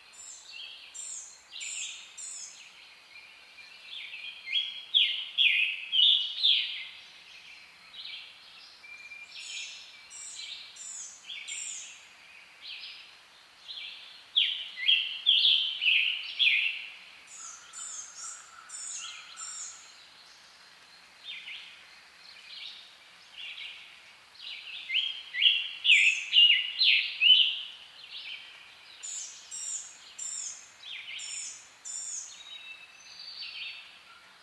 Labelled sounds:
Scarlet Tanager (Piranga olivacea)
- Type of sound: song